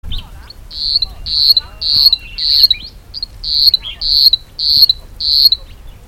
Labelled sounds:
Russet Bush Warbler (Locustella mandelli)
- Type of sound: song
- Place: Hong Kong, China
- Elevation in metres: 200
- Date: 2020-05-03 10:30